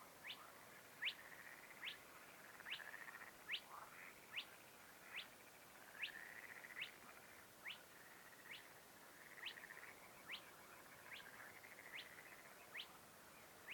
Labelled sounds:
Spotted Crake (Porzana porzana)
- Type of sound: song